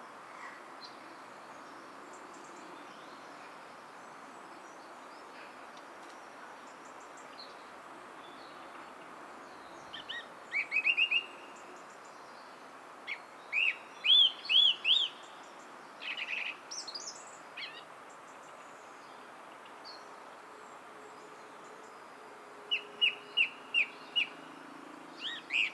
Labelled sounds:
Song Thrush (Turdus philomelos)
- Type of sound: song